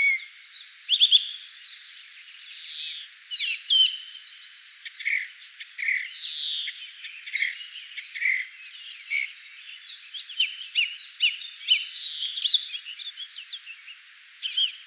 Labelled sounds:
Song Thrush (Turdus philomelos)
- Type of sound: song